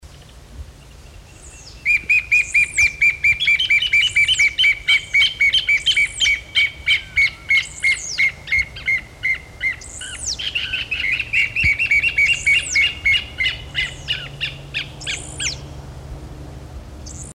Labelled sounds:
Pacific Hornero (Furnarius cinnamomeus)
- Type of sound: duet
- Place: Loja: 2 km SW Catamayo (La Toma), Ecuador
- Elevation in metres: 1300
- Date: 2003-03-24 07:12